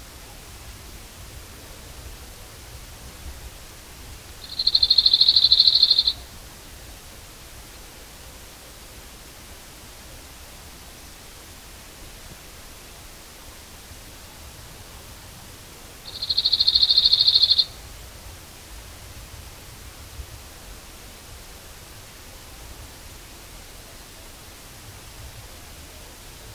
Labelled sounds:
Cirl Bunting (Emberiza cirlus)
- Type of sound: song